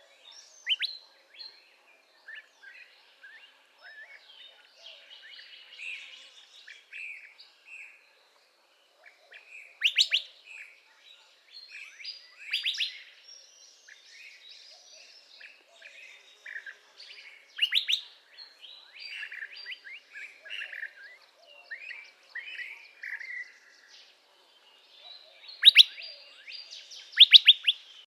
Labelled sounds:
Curve-billed Thrasher (Toxostoma curvirostre)